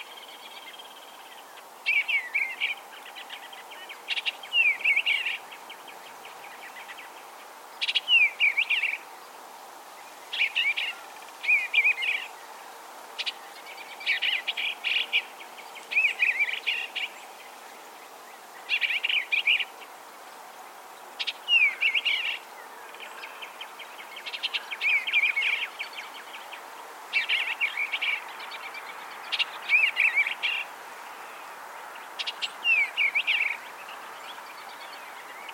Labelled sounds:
Eastern Bluebird (Sialia sialis)
- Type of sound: song